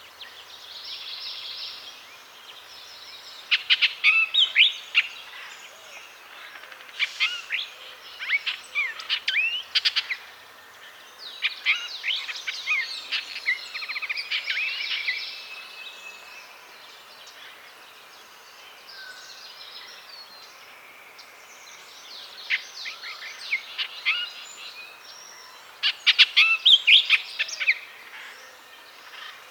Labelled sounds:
Bullock's Oriole (Icterus bullockii)